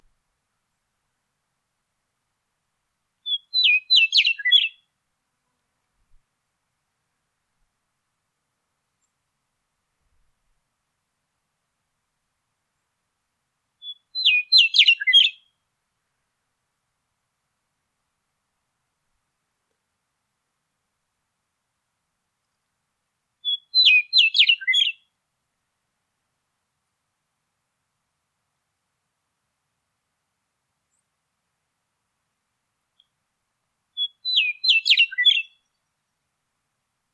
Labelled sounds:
Western Meadowlark (Sturnella neglecta)
- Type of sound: song
- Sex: male
- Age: adult
- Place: Sugar Loaf Road, near Big Pine, Inyo County, California, United States
- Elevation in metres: 1400
- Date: 2020-04-04 09:30